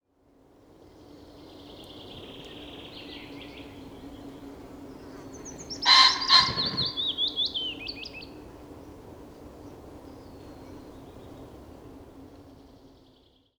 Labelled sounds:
Common Pheasant (Phasianus colchicus)
- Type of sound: song
- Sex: male
- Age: adult
- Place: Bro, Upplands-Bro Municipality, Stockholms län, Sweden
- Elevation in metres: 10
- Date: 2023-05-06 11:30
- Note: Male in display